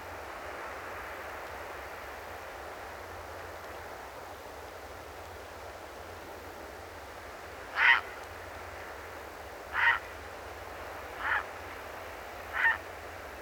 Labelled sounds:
Grey Heron (Ardea cinerea)